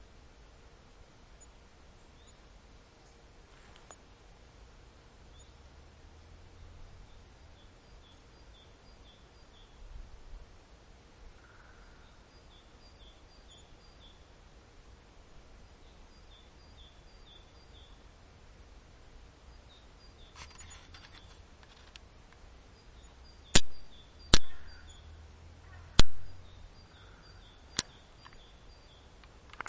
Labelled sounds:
Great Tit (Parus major)
- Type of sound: song
- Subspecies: major
- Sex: male
- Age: adult
- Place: Gmina Kęty (near Kęty), Powiat oświęcimski, Małopolskie, Poland
- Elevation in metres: 280
- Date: 2021-02-28 13:32